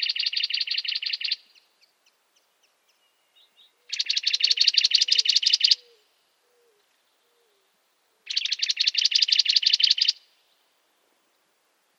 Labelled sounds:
Juniper Titmouse (Baeolophus ridgwayi)
- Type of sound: song